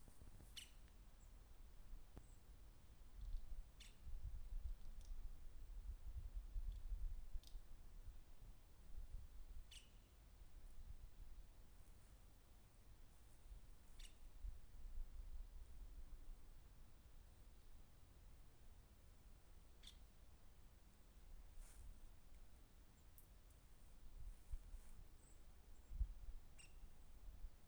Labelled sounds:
Syrian Woodpecker (Dendrocopos syriacus)
- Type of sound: call
- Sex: male
- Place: Obere Stadt, Frankfurt/Oder, Brandenburg, Germany
- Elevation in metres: 50
- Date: 2023-01-29 15:06